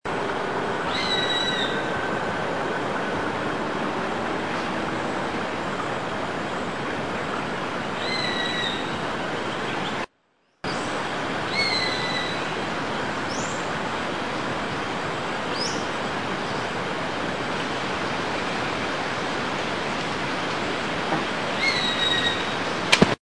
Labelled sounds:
Short-tailed Hawk (Buteo brachyurus)
- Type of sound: call
- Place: Mata de Aldeia, Camaragibe, Pernambuco, Brazil
- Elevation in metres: 30
- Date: 2004-11-07 09:00
- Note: canopy, in an atlantic forest fragment. Interval between calls vary from 10 to 20 seconds